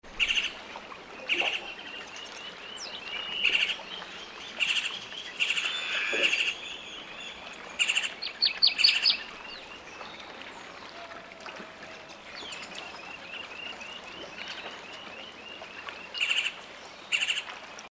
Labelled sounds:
Velasquez's Woodpecker (Melanerpes santacruzi)
- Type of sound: call, drumming
- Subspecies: santacruzi
- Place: Guatemala La Laguna Lodge, Lake Atitlan, Guatemala
- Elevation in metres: 1600
- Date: 2013-03-07 11:30